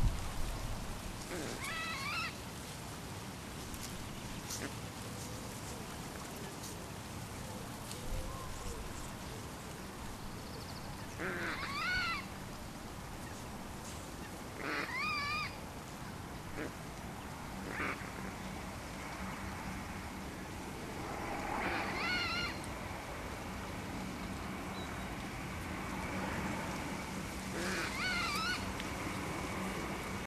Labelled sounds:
Water Rail (Rallus aquaticus)
- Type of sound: call